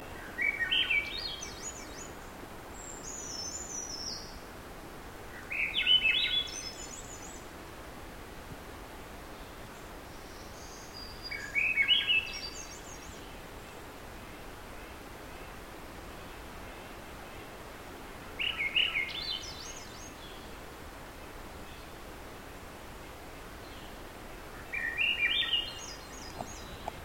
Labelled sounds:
Swainson's Thrush (Catharus ustulatus)
- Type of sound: song
- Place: Gaudineer Scenic Area, Pocahontas County, West Virginia, United States
- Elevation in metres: 1200
- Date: 2015-06-08 13:28
- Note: Recorded in a mixed and old-growth red spruce/northern hardwood forest. Also seen and photographed. Equipment: Olympus LS-10 and a Sennheiser ME67 microphone. Modifications to the file: cropped